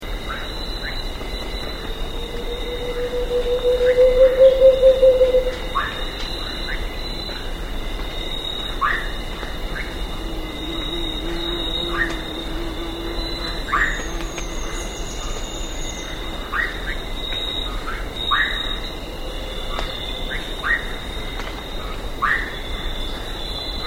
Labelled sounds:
Scaled Antpitta (Grallaria guatimalensis)
- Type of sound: song
- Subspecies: sororia
- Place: Miguelito, Cochabamba, Bolivia
- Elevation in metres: 1400
- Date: 1992-09-09 18:30
- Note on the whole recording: Almost dark. Inside forest